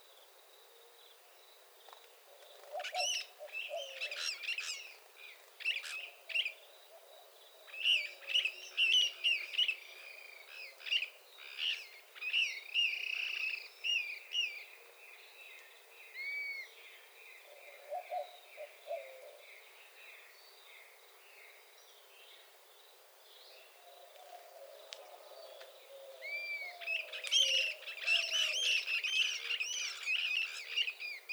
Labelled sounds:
Dusky-capped Flycatcher (Myiarchus tuberculifer)
- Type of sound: call